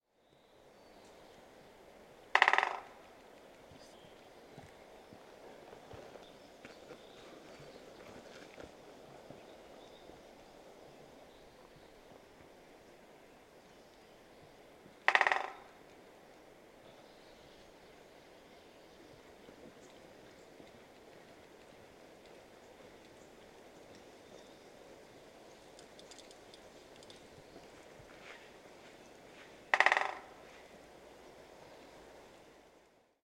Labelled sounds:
Great Spotted Woodpecker (Dendrocopos major)
- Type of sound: drumming
- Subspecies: brevirostris
- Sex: male
- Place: Muchinka, Russian Federation
- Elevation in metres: 160
- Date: 2016-05-18 17:36
- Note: Gaps between drumming cutted